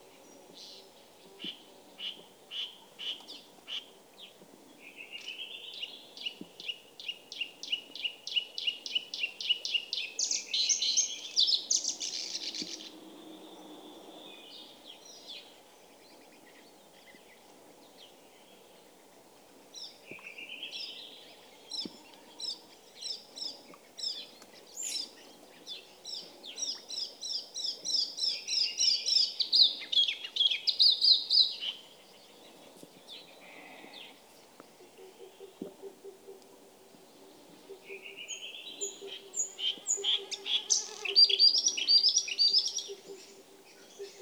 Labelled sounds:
Bluethroat (Luscinia svecica)
- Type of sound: song
- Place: Mirnoye, Turukhansky District, Krasnoyarsk Krai, Russian Federation
- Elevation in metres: 20
- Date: 2017-06-01 18:00